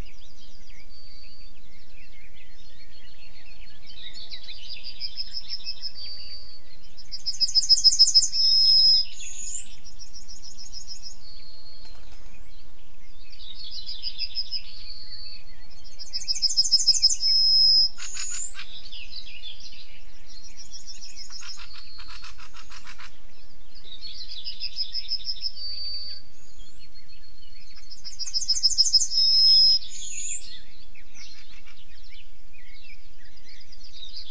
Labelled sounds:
Yellowhammer (Emberiza citrinella)
- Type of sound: song